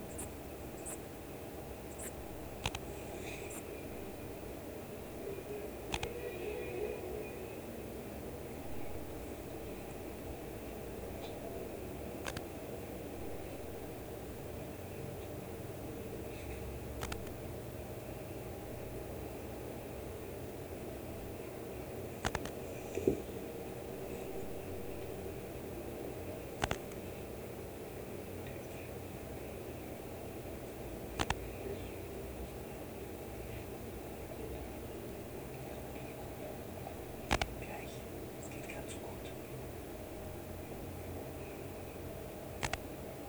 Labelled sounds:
Poecilimon bilgeri
- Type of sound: calling song